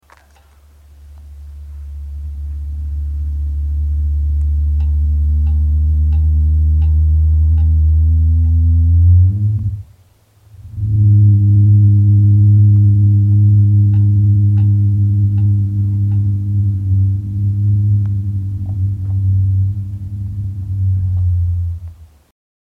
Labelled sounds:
Lesser Rhea (Rhea pennata)
- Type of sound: song
- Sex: male
- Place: Pantaleon Dalence, Departamento Autónomo de Oruro, Bolivia
- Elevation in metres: 3800
- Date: 2014-09-23 11:30
- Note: El canto fue registrado en el Centro de Conservación y Rescate del Suri, donde los ejemplares se encuentran en condiciones de semi-cautiverio, es realizado por el macho de la especie, este se queda quieto con el cuello erecto verticalmente y con el pico entre abierto emite el canto, al cual se asigno el nombre de llamado reproductivo, este canto se manifiesta en la etapa de reproductiva, el cual es de carácter estacional realizado con el fin de atraer a las hembras, estas al oírlo se aproximan con las alas entre abiertas